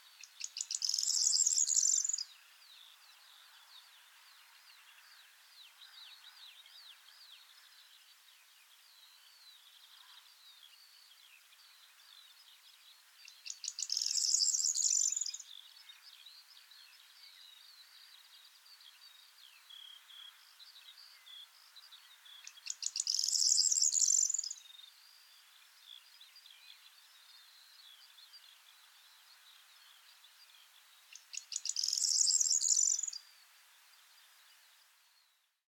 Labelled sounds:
Corn Bunting (Emberiza calandra)
- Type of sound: song